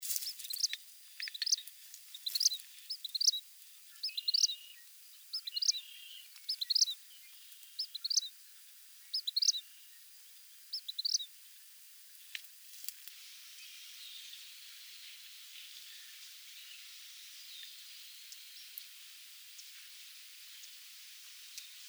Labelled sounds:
Vermilion Flycatcher (Pyrocephalus obscurus)
- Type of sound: call, flight song, song
- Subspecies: flammeus
- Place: San Bernardino National Wildlife Refuge, Cochise County, Arizona, United States
- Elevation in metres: 1100
- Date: 2012-03-28 06:40
- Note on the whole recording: first song [perhaps a fragment] was in flight, rest perched; 2nd recording of this individual on this date; loud water inflow partially filtered